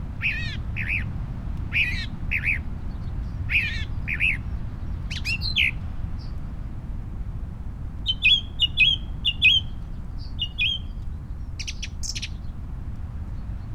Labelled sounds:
Song Thrush (Turdus philomelos)
- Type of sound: song